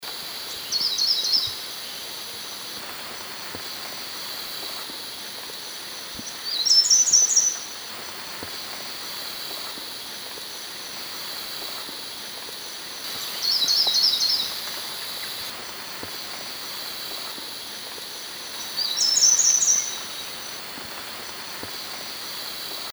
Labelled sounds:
Island Leaf Warbler (Phylloscopus poliocephalus)
- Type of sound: song
- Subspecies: henrietta
- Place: Buli Road, East Halmahera, North Maluku, Indonesia
- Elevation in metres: 470
- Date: 2014-08-22 16:22
- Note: [Different individual to XC193786, XC193787, XC193788]